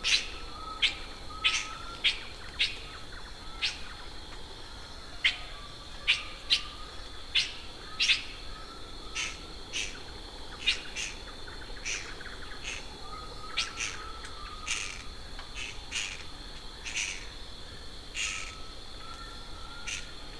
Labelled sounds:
Thrush-like Wren (Campylorhynchus turdinus)
- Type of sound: call